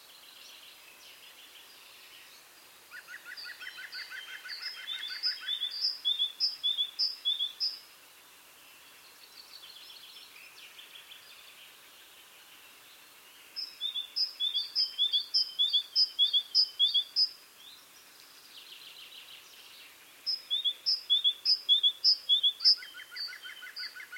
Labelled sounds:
Great Tit (Parus major)
- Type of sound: song